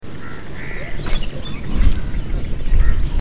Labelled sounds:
Spot-billed Pelican (Pelecanus philippensis)
- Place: Ranganathittu Bird Sanctuary, Cauvery River, Karnataka, India
- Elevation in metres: 690
- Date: 2010-01-27
- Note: This pelican is drinking from the river in flight, so what you hear is the splashing water, not the pelican itself